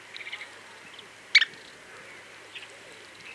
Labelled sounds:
Kentish Plover (Charadrius alexandrinus)
- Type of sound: "kup" call, call
- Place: Dragey-Ronthon, Manche, Normandy, France
- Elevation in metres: 10
- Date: 2019-08-24 22:00